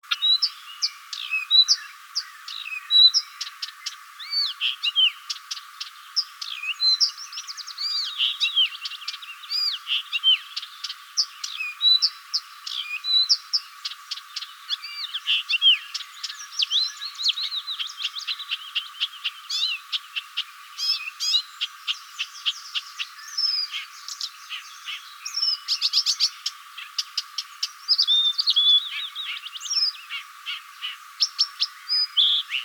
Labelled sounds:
Blyth's Reed Warbler (Acrocephalus dumetorum)
- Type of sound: song
- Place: Cheboksary, gorod Cheboksary, Республика Чувашская - Чувашия, Russian Federation
- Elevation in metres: 190
- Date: 2016-05-14 08:00